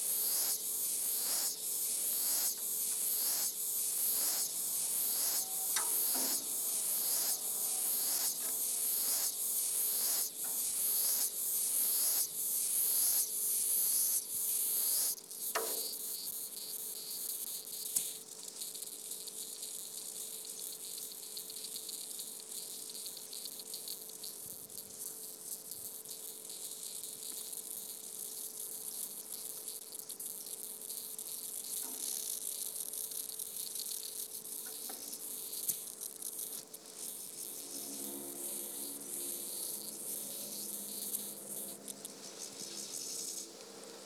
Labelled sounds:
Stripe-winged Grasshopper (Stenobothrus lineatus)
- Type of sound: courtship song